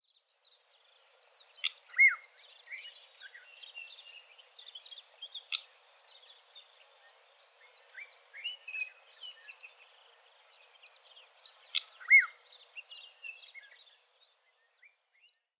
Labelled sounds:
Black-backed Puffback (Dryoscopus cubla)
- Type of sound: call, song
- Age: adult
- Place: City of Matlosana (near Klerksdorp), Southern DC, North West, South Africa
- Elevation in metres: 1400
- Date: 2021-12-11 05:00
- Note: Very early morning. Calling from thick acacia thornveld against side of hill